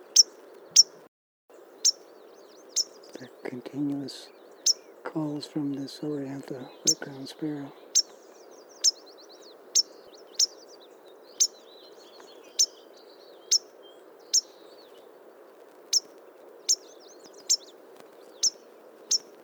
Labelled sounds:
White-crowned Sparrow (Zonotrichia leucophrys)
- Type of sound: alarm call